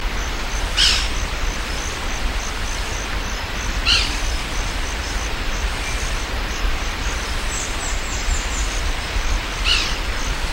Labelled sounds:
Long-billed Honeyeater (Melilestes megarhynchus)
- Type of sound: call
- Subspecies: megarhynchus
- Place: Mile 50, Freeport, Papua, Indonesia
- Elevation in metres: 650
- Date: 1997-02-06 05:50